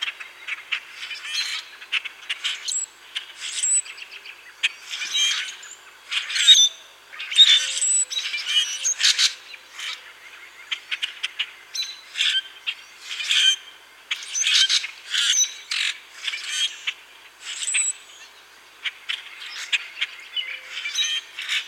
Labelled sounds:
Common Grackle (Quiscalus quiscula)